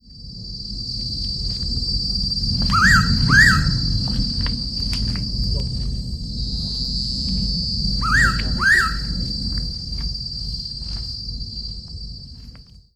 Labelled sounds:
Mangrove Pitta (Pitta megarhyncha)
- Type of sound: song
- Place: Ketam Quarry, Singapore
- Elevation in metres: 0
- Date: 2017-01-02 10:00